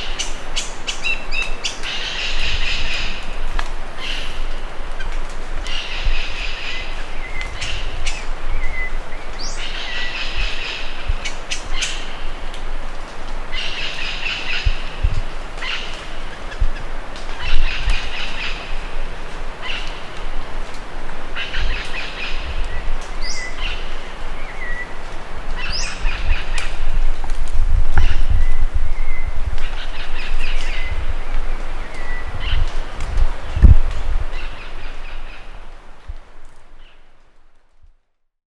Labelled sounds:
Scaly-headed Parrot (Pionus maximiliani)
- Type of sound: flight call